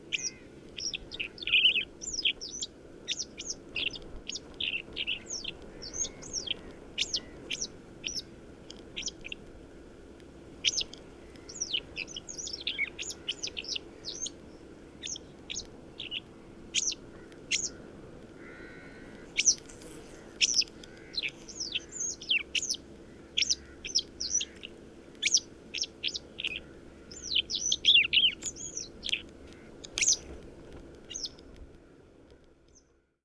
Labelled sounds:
Citrine Wagtail (Motacilla citreola)
- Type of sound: song
- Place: Quriyat, Muscat Governorate, Oman
- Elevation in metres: 10
- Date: 2018-11-10 09:30
- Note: song on winter grounds